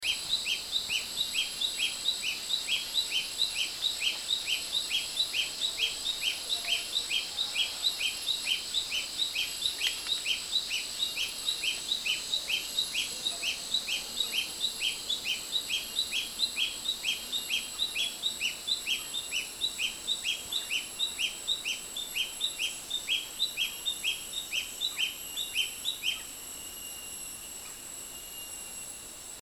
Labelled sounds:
Little Spiderhunter (Arachnothera longirostra)
- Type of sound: song
- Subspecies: buettikoferi
- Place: Rainforest Discovery Center, Sepilok, Sabah, Borneo, Malaysia
- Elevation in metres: 40
- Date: 2009-10-11 08:45
- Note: A medium speed version of the song. compare with XC96676